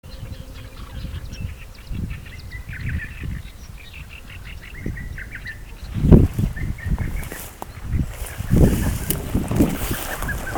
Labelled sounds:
Lesser Cuckoo (Cuculus poliocephalus)
- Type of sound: song
- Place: Khasan, Khasanskiy rayon, Primorskiy kray, Russian Federation
- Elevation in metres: 30
- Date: 2015-05-27 15:00